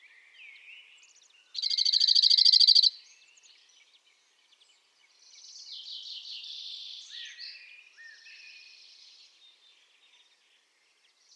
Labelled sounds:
Cirl Bunting (Emberiza cirlus)
- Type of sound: song
- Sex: male
- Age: adult
- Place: Arrondissement de Prades (near Arboussols), Pyrénées-Orientales, Occitanie, France
- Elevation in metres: 550
- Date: 2022-03-19 07:10